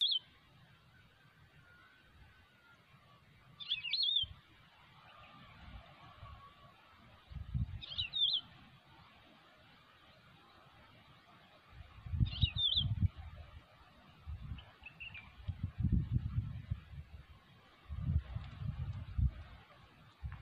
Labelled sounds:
Southern Grosbeak-Canary (Crithagra buchanani)
- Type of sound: call
- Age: adult
- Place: Mandegee farm, oloitoktok, Kenya
- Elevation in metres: 1500
- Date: 2020-09-12 9:28
- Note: bird seen between branches foraging